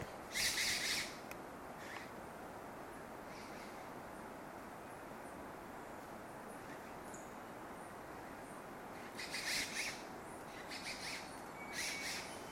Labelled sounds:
Black-throated Jay (Cyanolyca pumilo)
- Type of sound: call
- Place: Parque Nacional La Tigra, Francisco Morazan, Honduras
- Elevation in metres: 2000
- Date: 2010-09-09